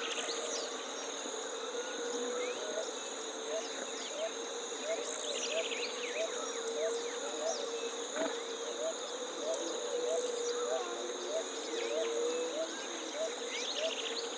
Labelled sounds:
Plain-breasted Ground Dove (Columbina minuta)
- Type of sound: song